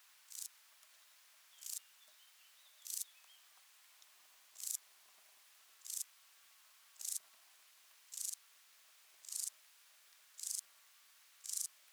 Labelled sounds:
Common Straw Grasshopper (Euchorthippus declivus)
- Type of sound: calling song
- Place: Arrondissement de Dax (near Saint-Paul-lès-Dax), Landes, Nouvelle-Aquitaine, France
- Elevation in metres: 20
- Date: 2021-07-17 15:00